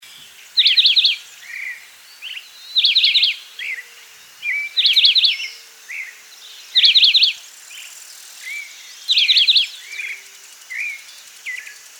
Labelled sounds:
Many-colored Chaco Finch (Saltatricula multicolor)
- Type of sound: song
- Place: 5km east of El Tunal, Salta, Argentina
- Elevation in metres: 470
- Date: 2006-12-11 12:48